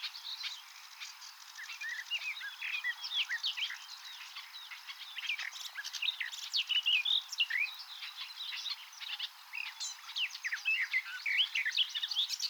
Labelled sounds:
Marsh Warbler (Acrocephalus palustris)
- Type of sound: song